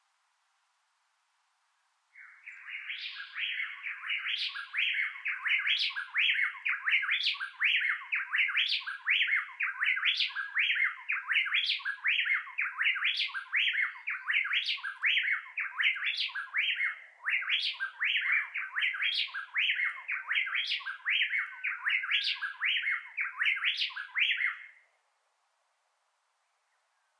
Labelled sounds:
Plain-tailed Wren (Pheugopedius euophrys)
- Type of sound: duet
- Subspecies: euophrys
- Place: Calacali (near Quito), Metropolitan District of Quito, Pichincha, Ecuador
- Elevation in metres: 2700
- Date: 2016-01-26 10:00